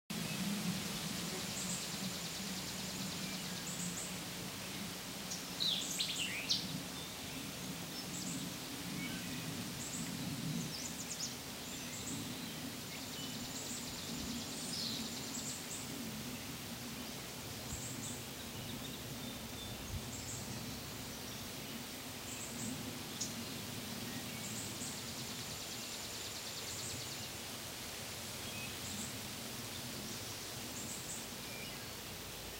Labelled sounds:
White-eyed Vireo (Vireo griseus)
- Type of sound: song
- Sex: male
- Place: Willis Road, Waterloo Township, Jackson County, Michigan, United States
- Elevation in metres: 280
- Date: 2013-07-04 09:50
- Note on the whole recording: Originally recorded as a video file with a Panasonic Lumix DMC-ZS7 digital camera. Converted to mp3 format with Free Studio Manager with no editing